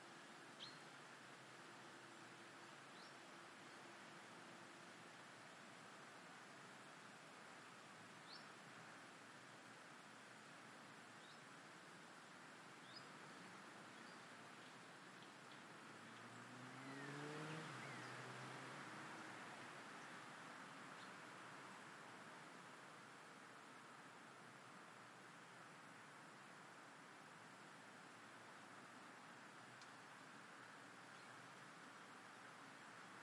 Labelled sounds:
Common Buzzard (Buteo buteo)
- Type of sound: flight call